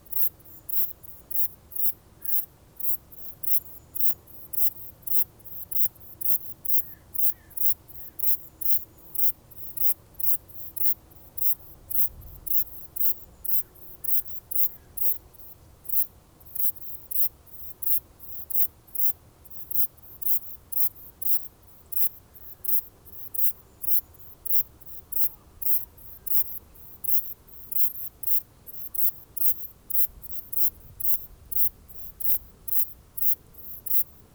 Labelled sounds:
Ephippiger diurnus
- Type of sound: calling song